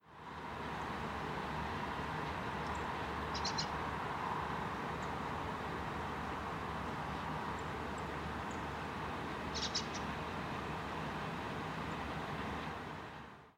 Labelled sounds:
Ring Ouzel (Turdus torquatus)
- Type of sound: nocturnal flight call
- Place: Montpellier, Hérault, Languedoc-Roussillon, France
- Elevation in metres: 50
- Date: 2020-10-24 23:30